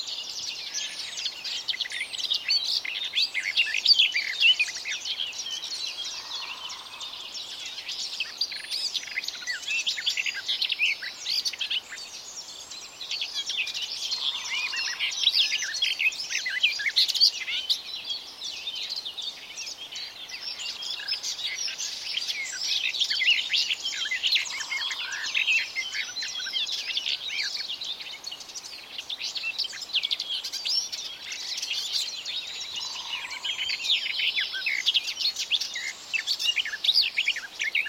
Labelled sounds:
Garden Warbler (Sylvia borin)
- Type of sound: song